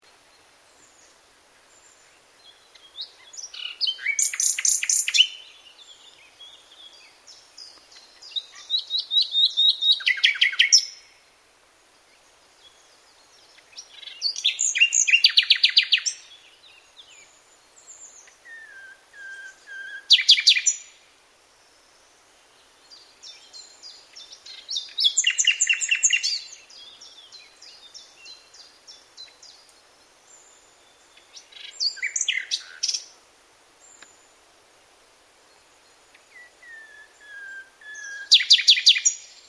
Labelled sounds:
Common Nightingale (Luscinia megarhynchos)
- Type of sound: song
- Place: La Teste-de-Buch, Gironde, Aquitaine, France
- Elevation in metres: 30
- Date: 2013-04-27 09:30